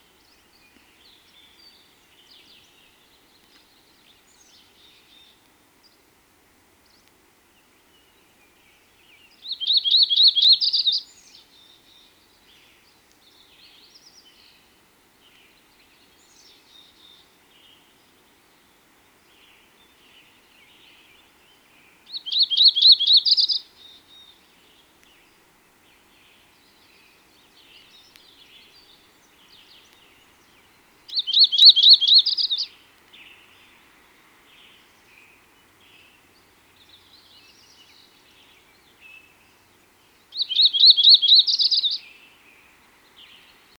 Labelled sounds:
Myrtle Warbler (Setophaga coronata)
- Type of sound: song